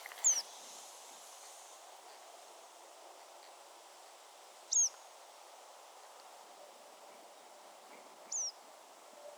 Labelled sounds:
Red-throated Pipit (Anthus cervinus)
- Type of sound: flight call
- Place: Degernäs, Umeå, Västerbottens län, Sweden
- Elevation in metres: 10
- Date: 2018-08-29 15:00